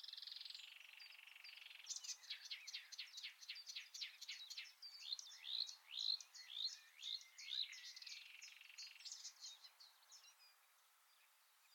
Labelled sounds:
Marsh Warbler (Acrocephalus palustris)
- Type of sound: song